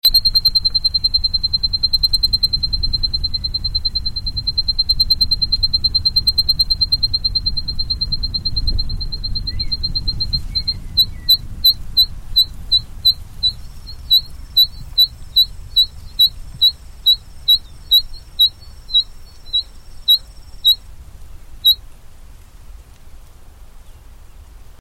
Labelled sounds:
Dwarf Tinamou (Taoniscus nanus)
- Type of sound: song
- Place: Cristalina, Goiás, Brazil
- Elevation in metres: 990
- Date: 2009-09-20 17:00
- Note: Incrível! Vocalizou durante vários minutos no mesmo lugar ao lado dos meus pés entre o capim (Brachiaria decumbens) e só parou de vocalizar quando eu movia os pés para que ele voasse mas ele permaneceu no mesmo lugar. Depois de minutos amassando o capim com os pés retirei e em seguida ele vocalizou - voltei imediato na direção do canto e encontrei ele debaixo de uma moita de capim-flexa ( ? ) onde existia um pequeno túnel